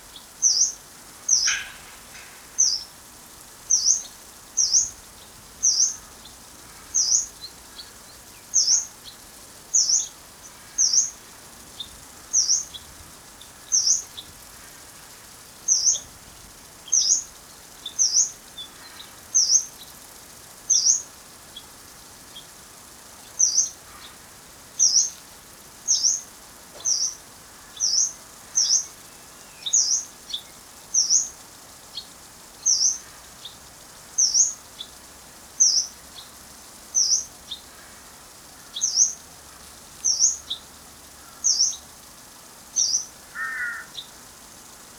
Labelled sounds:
Yellow-browed Warbler (Phylloscopus inornatus)
- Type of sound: call